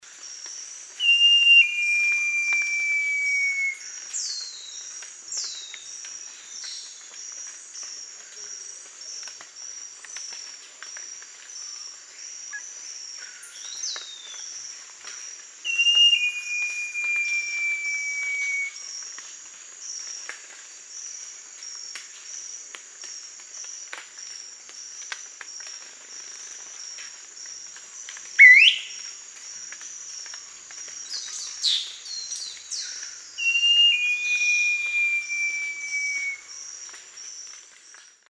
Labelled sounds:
Great Jacamar (Jacamerops aureus)
- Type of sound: song
- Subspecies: ridgwayi
- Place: Cristalino Jungle Lodge, MT, Brazil
- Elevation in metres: 250
- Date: 2003-11-27 07:04
- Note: Terra firme forest. Perched c.20m up. After playback